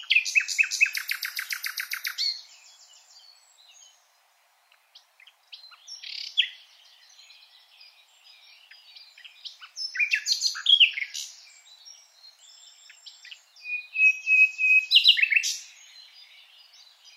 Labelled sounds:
Common Nightingale (Luscinia megarhynchos)
- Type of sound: song